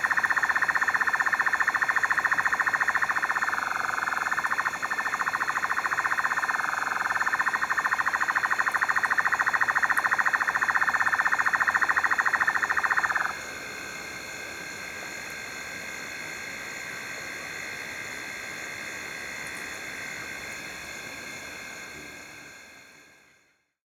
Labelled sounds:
Square-tailed Nightjar (Caprimulgus fossii)